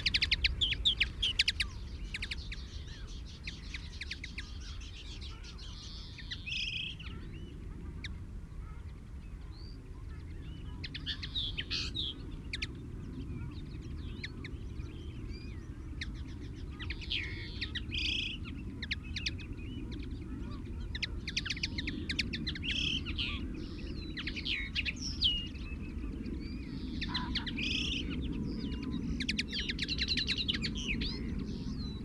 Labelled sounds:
Common Linnet (Linaria cannabina)